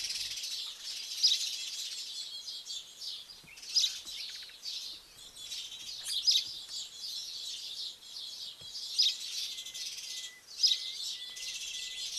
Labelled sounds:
House Sparrow (Passer domesticus)